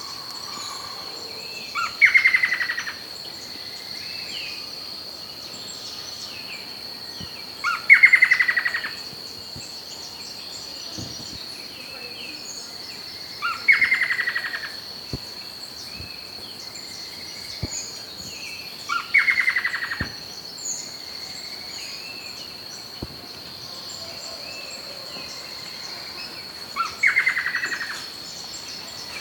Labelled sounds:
Blackish Antbird (Cercomacroides nigrescens)
- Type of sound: song